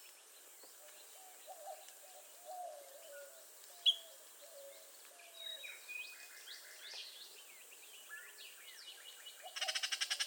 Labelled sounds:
Streak-backed Oriole (Icterus pustulatus)